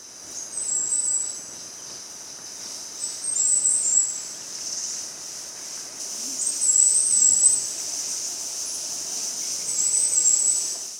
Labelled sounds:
Chestnut-crowned Warbler (Phylloscopus castaniceps)
- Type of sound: song
- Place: Fraser's Hill, Pahang, Malaysia
- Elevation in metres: 1200
- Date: 2012-10-24 10:00